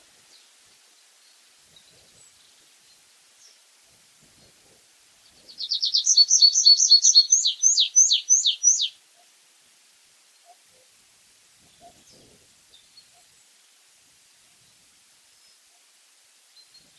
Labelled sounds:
Tree Pipit (Anthus trivialis)
- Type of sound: song